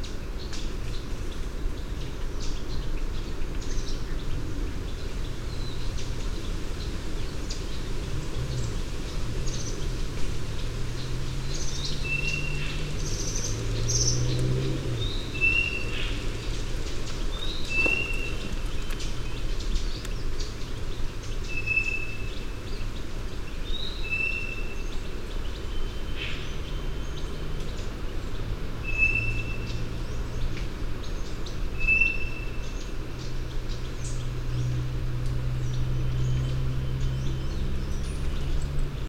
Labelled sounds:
Short-tailed Scimitar Babbler (Napothera danjoui)
- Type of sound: song